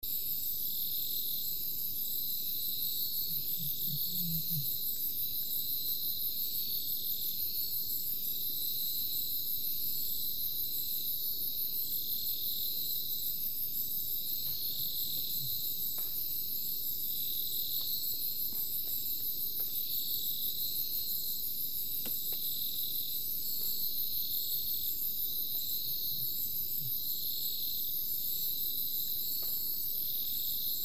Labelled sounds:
Southern Cassowary (Casuarius casuarius)
- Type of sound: call
- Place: Daintree National Park, Queensland, Australia
- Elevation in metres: 40
- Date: 2014-01-03 22:30
- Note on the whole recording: Microphone left in a dry creek bed surrounded by tropical lowland rainforest. Recording has been edited to shorten the intervals between vocalisations which happened over around 5 minutes and the bass frequencies have been amplified significantly. I am assuming the cassowary was sleeping in the forest near to where I placed the microphones as I did not hear any walking through foliage before or after the vocalisations